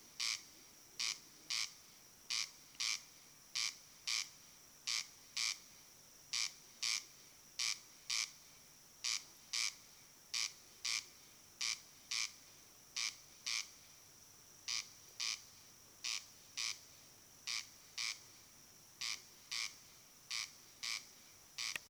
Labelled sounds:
Corn Crake (Crex crex)
- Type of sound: call